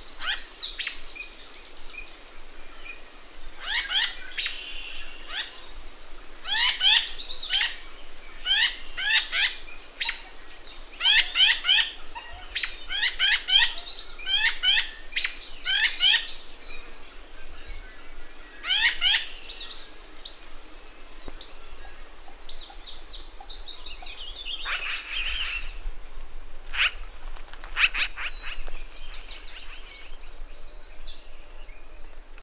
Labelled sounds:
Black-billed Magpie (Pica hudsonia)
- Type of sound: call